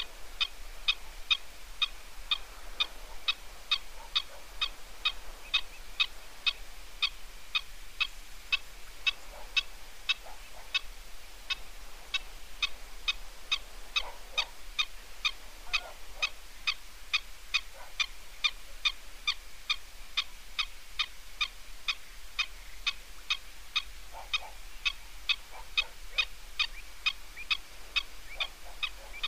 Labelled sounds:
Black-winged Stilt (Himantopus himantopus)
- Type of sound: call